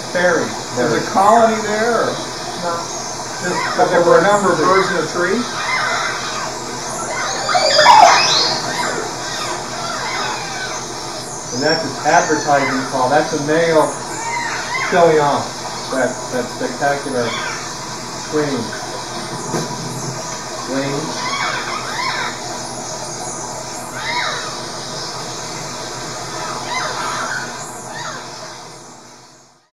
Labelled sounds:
Montezuma Oropendola (Psarocolius montezuma)
- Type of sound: call